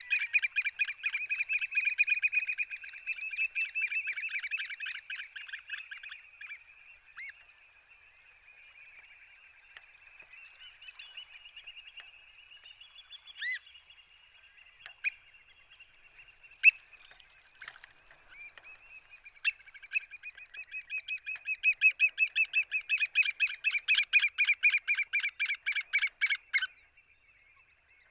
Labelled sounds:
American Oystercatcher (Haematopus palliatus)
- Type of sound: call, flight call
- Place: Paredones, Ahome, Sinaloa, Mexico
- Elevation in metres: 0
- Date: 2020-01-14 13:00